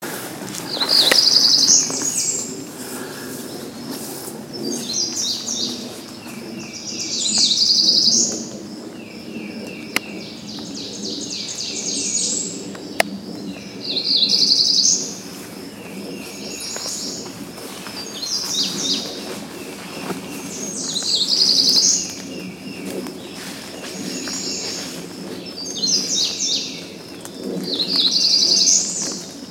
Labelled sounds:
Cerulean Warbler (Setophaga cerulea)
- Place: Bald Hill IBA, United States
- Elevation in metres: 30
- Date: 2012-05-30 09:12
- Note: very rare this location